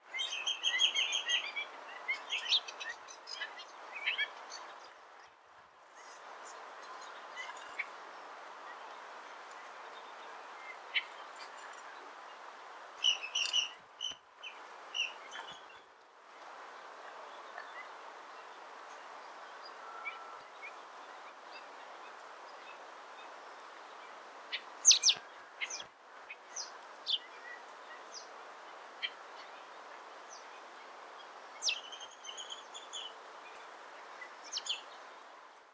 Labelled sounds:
Lesser Yellowlegs (Tringa flavipes)
- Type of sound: call
- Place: Technopôle, Dakar, Senegal
- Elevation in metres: 0
- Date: 2019-01-27 10:00